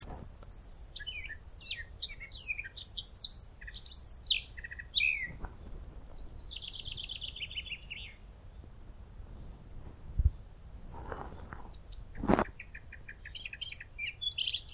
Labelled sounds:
Garden Warbler (Sylvia borin)
- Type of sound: song
- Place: Trento, Provincia di Trento, Trentino-Alto Adige, Italy
- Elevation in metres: 900
- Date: 2013-05-12 10:00